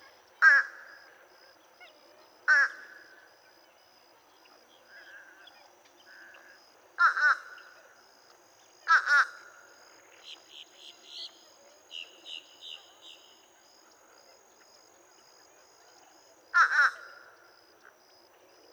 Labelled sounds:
Fish Crow (Corvus ossifragus)
- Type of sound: call